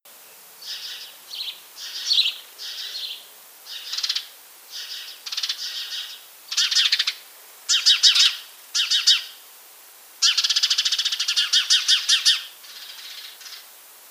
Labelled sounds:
House Sparrow (Passer domesticus)
- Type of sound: call
- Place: Arnhem, Arnhem, Gelderland, Netherlands
- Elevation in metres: 10
- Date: 2016-07-23 07:18